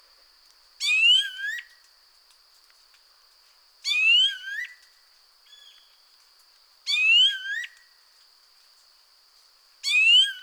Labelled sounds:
Clay-colored Thrush (Turdus grayi)
- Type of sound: song
- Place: Laguna de Montebello, La Trinitaria, Chiapas, Mexico
- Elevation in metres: 1500
- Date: 2013-08-05 15:40